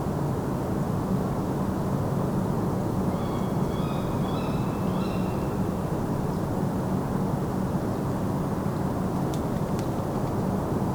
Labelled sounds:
Tawny Owl (Strix aluco)